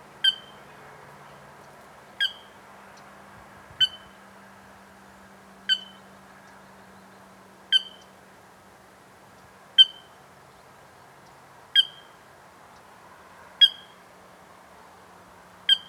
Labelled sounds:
Sora (Porzana carolina)
- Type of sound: call